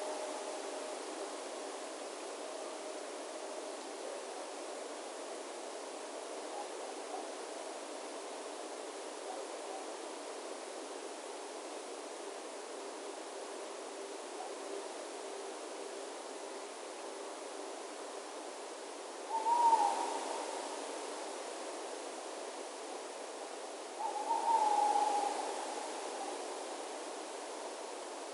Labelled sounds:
Tawny Owl (Strix aluco)
- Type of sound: call